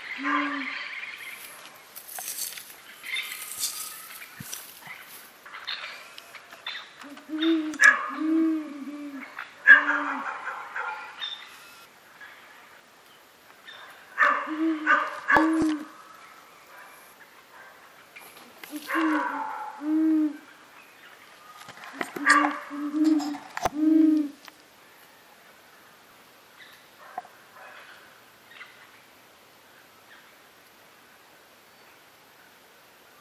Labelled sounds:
Great Horned Owl (Bubo virginianus)
- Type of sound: song